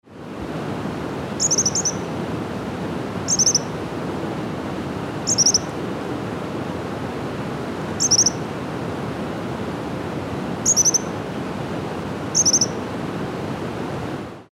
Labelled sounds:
Tropical Kingbird (Tyrannus melancholicus)
- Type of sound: call
- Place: Jujuy: PN Calilegua: Aguas Negras, Argentina
- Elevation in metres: 600
- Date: 2000-02-08 13:25
- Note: Tape ref. B 225-252